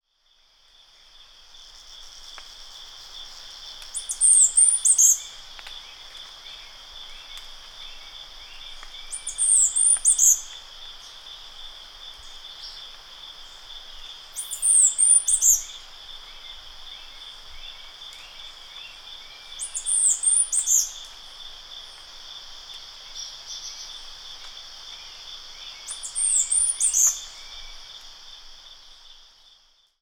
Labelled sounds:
Black-headed Brushfinch (Arremon atricapillus)
- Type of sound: song
- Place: Montezuma Peak Road, Pueblo Rico, Risaralda, W Andes - Tatama National Park, Colombia
- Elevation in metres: 1300